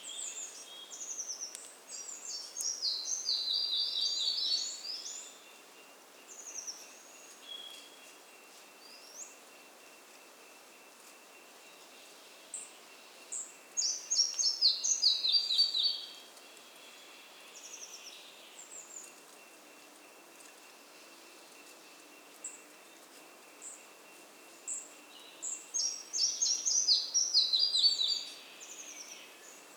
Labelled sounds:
Red-breasted Flycatcher (Ficedula parva)
- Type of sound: song